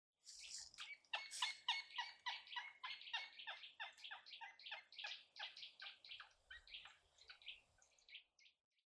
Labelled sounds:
European Green Woodpecker (Picus viridis)
- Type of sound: call
- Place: Brumunddal, Langodden, Furnesfjorden, Norway
- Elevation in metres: 120
- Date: 2018-10-20 13:55